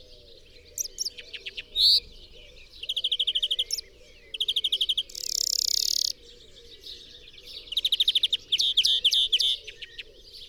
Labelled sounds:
European Greenfinch (Chloris chloris)
- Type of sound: call